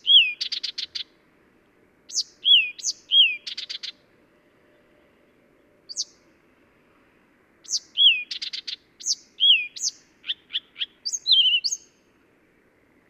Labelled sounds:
Blyth's Reed Warbler (Acrocephalus dumetorum)
- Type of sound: song